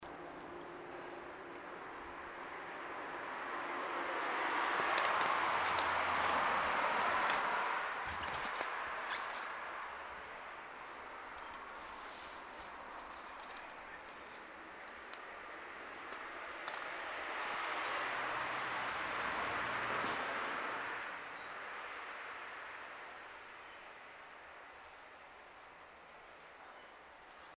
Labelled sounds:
Wrenthrush (Zeledonia coronata)
- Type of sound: song
- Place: Cerro de la Muerte, Talamanca Range, Costa Rica
- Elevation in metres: 3100
- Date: 2012-07-08
- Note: a very close pair moving through the undergrowth next to a pull off along the highway